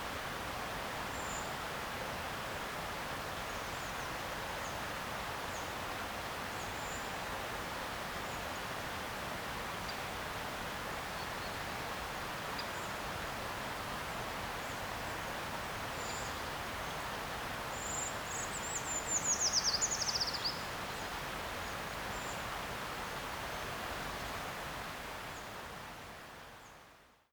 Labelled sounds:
Eurasian Treecreeper (Certhia familiaris)